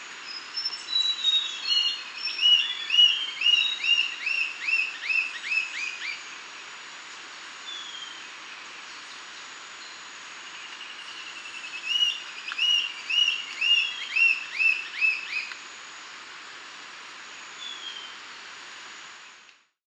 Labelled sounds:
Brown-billed Scythebill (Campylorhamphus pusillus)
- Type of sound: song